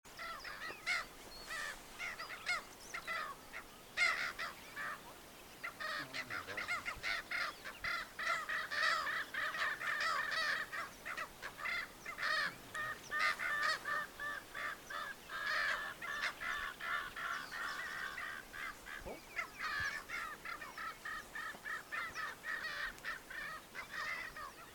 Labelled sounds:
Slender-billed Gull (Chroicocephalus genei)
- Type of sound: flight call
- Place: Kyzylkol Lake, Kazakhstan
- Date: 2009-05-06 19:00
- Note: Small flock flying over